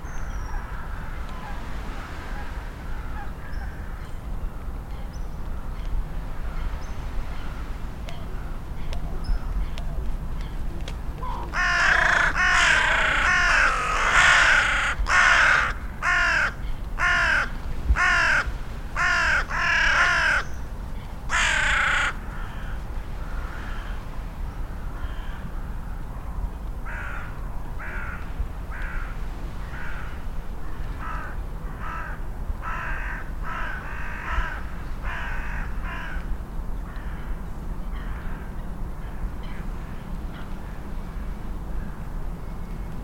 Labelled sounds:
Carrion Crow (Corvus corone)
- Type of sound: call